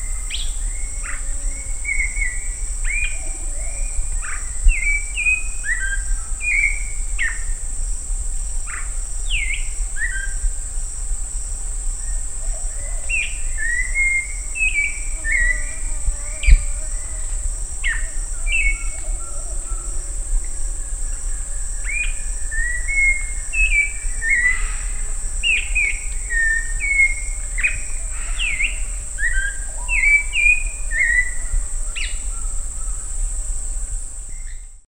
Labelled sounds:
Hauxwell's Thrush (Turdus hauxwelli)
- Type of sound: song